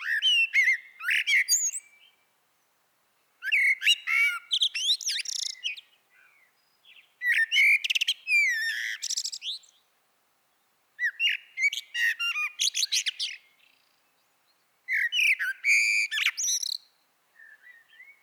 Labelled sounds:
Common Blackbird (Turdus merula)
- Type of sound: song